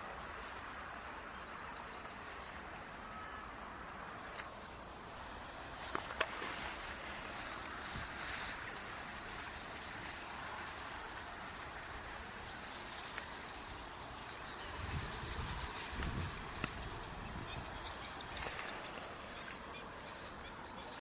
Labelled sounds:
Common Sandpiper (Actitis hypoleucos)
- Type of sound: flight call